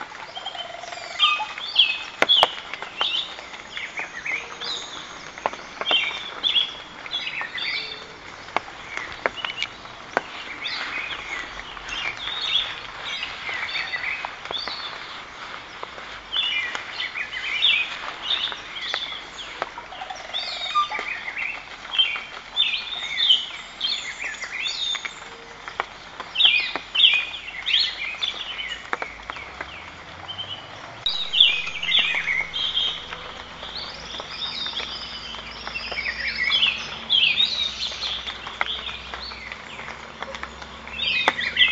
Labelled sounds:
Black-billed Thrush (Turdus ignobilis)
- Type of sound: song